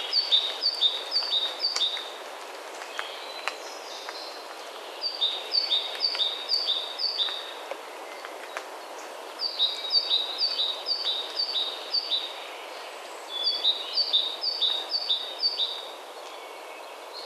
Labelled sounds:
Great Tit (Parus major)
- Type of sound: song